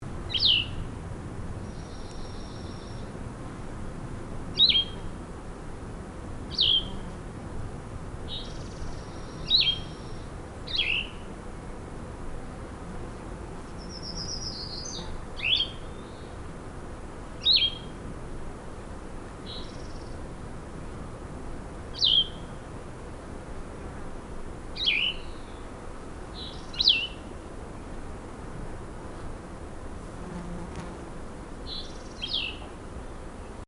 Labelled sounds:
Cassin's Vireo (Vireo cassinii)
- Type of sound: song
- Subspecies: cassinii
- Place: Los Padres National Forest (near Greenfield), Monterey, California, United States
- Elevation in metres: 1500
- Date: 2013-06-01 11:00